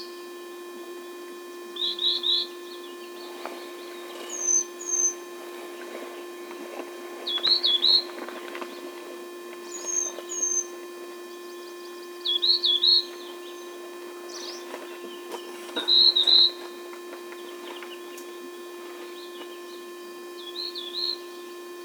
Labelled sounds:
Firethroat (Calliope pectardens)